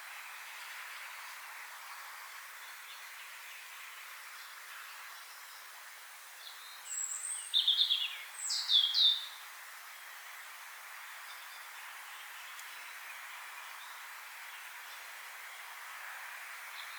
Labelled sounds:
European Robin (Erithacus rubecula)
- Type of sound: song